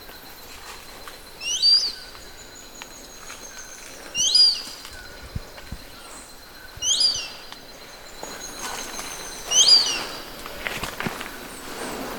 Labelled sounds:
White Hawk (Pseudastur albicollis)
- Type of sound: alarm call
- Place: Canaan (Anderson and Niger chacras trail), Peru
- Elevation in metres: 2000
- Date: 2022-07-08 09:00